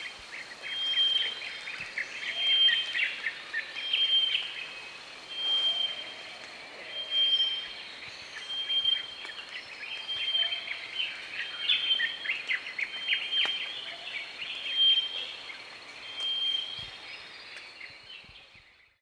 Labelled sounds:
Black-faced Rufous Warbler (Bathmocercus rufus)
- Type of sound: song